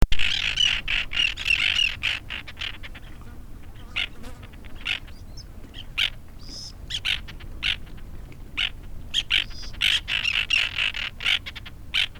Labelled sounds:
Black-naped Tern (Sterna sumatrana)
- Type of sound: call
- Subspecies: sumatrana
- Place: Ngarchelong Public Pier, Babeldaob, Palau
- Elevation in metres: 0
- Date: 2012-11-26 09:00